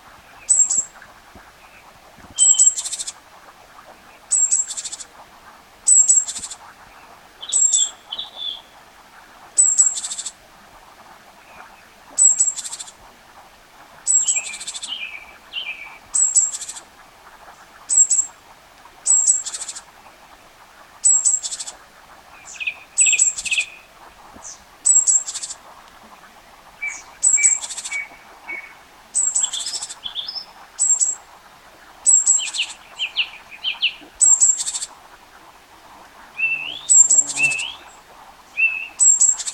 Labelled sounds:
Great Tit (Parus major)
- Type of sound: call